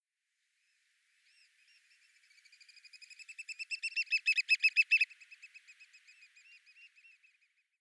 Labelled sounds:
American Oystercatcher (Haematopus palliatus)
- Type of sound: call, flight call
- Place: Desembocadura Estero La Palmilla (Cahuil), Chile
- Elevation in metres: 0
- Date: 2019-01-27 06:00